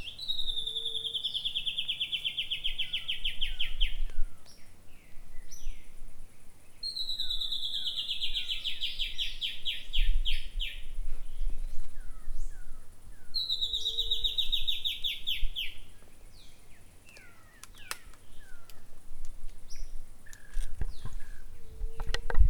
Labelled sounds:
White-bellied Antbird (Myrmeciza longipes)
- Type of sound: song